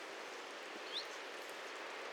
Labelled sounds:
Common Rosefinch (Carpodacus erythrinus)
- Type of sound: call
- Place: Île-de-Sein, Finistère, Bretagne, France
- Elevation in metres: 0
- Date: 2021-09-30 10:00